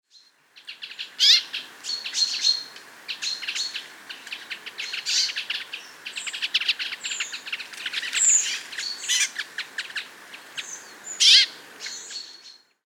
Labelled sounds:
Brambling (Fringilla montifringilla)
- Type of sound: call, flight call
- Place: Oostvoorne, Westvoorne, South Holland, Netherlands
- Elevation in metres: 10
- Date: 2021-11-03 14:00